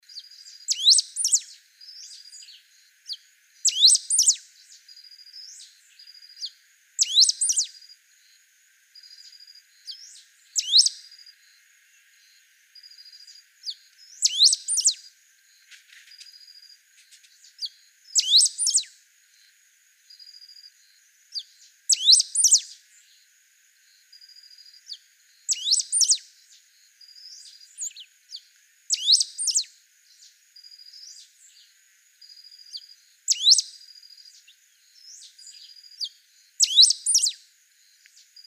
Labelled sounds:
Serra Finch (Embernagra longicauda)
- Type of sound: duet, song
- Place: São Sebastião das Águas Claras, Nova Lima, Minas Gerais State, Brazil
- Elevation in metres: 1
- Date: 2009-12-08 16:29